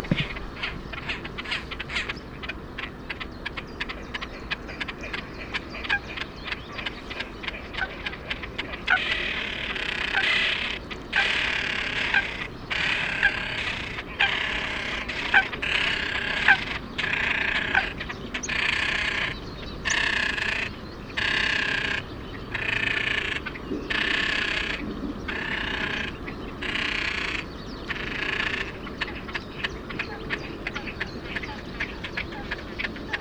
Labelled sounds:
Great Crested Grebe (Podiceps cristatus)
- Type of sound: call
- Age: adult
- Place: Konstanz (near Moos), Freiburg, Baden-Württemberg, Germany
- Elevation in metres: 400
- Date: 2023-04-19 10:30
- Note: Three different call types High-Pass-filtered with frequency 500 Hz and roll-off 6 dB